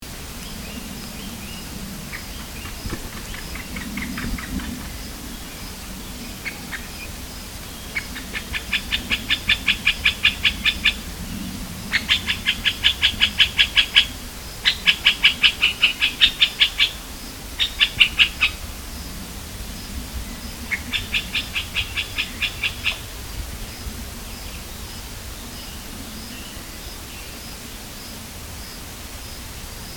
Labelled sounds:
Middle Spotted Woodpecker (Dendrocoptes medius)
- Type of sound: call
- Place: Belchovi nivi, Strelcha, Pazardzhik Province, Bulgaria
- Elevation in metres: 650
- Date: 2015-06-26 20:47